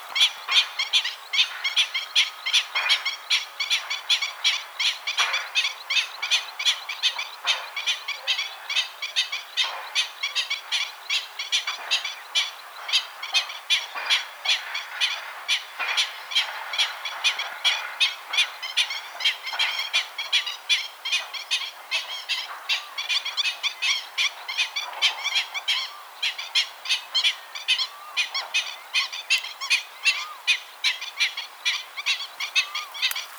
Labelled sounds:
Black-winged Stilt (Himantopus himantopus)
- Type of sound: call
- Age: adult
- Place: Sai Noi, Sai Noi District, Nonthaburi, Thailand
- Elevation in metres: -10
- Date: 2024-02-27 11:26